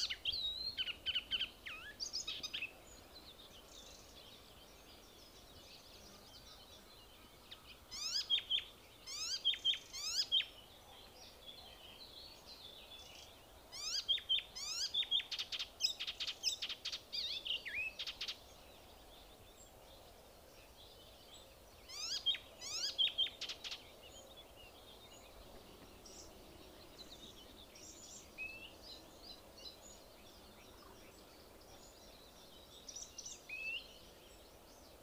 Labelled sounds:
Icterine Warbler (Hippolais icterina)
- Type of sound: song